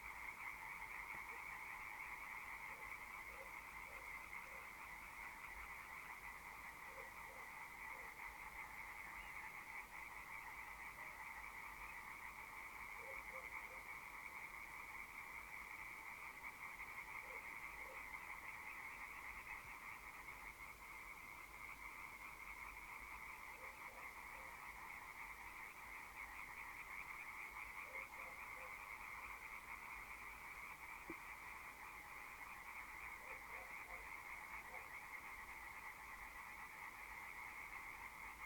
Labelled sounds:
Spotted Crake (Porzana porzana)
- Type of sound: song